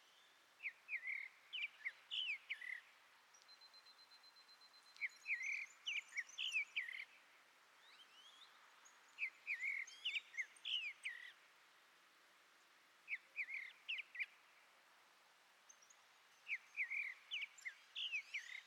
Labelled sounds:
Tropical Mockingbird (Mimus gilvus)
- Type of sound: song